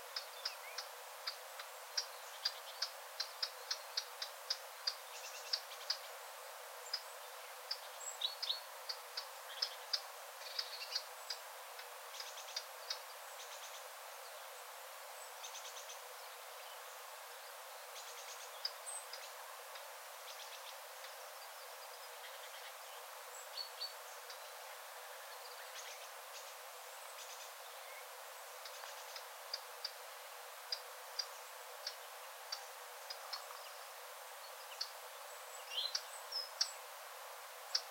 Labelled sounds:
Eurasian Blackcap (Sylvia atricapilla)
- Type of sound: alarm call